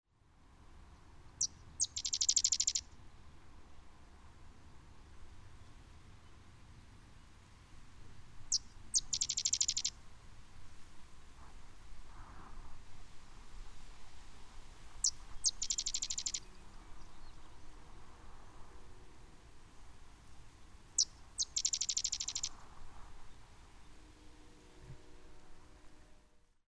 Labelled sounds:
Sedge Wren (Cistothorus stellaris)
- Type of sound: song
- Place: Lavell Township (near Zim), St. Louis County, Minnesota, United States
- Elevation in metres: 400
- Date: 2021-06-18 08:17